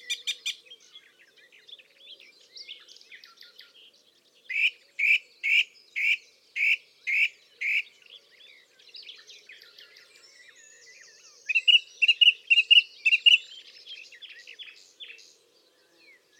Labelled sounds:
Song Thrush (Turdus philomelos)
- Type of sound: song